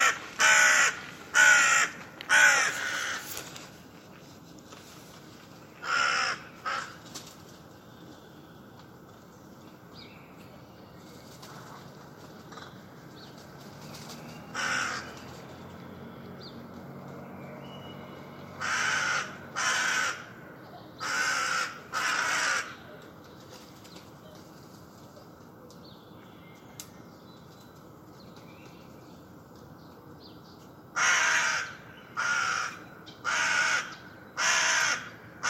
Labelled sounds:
Hooded Crow (Corvus cornix)
- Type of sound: alarm call
- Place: Vasaparken, Stockholm (near Stockholm), Stockholm Municipality, Stockholms län, Sweden
- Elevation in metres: 30
- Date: 2021-05-30 06:00